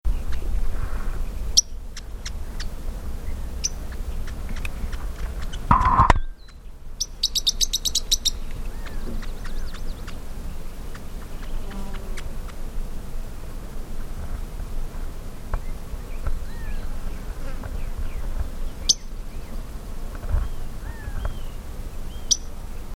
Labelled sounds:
Pyrrhuloxia (Cardinalis sinuatus)
- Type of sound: alarm call, call
- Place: Tucson, Pima County, Arizona, United States
- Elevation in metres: 700
- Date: 2020-04-26 09:30